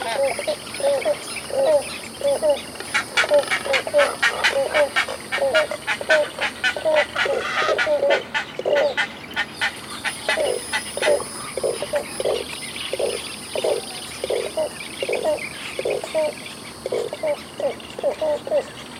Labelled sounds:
Double-crested Cormorant (Nannopterum auritum)
- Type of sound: call